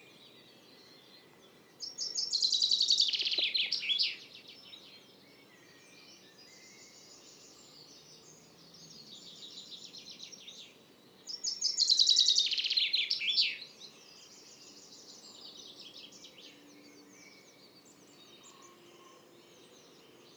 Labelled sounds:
Common Chaffinch (Fringilla coelebs)
- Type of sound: song